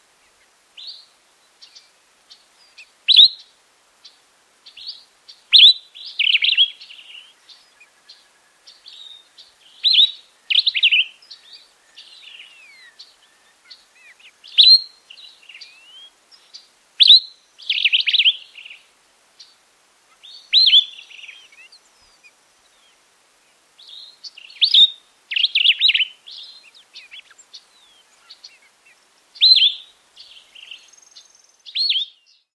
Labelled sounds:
Sombre Greenbul (Andropadus importunus)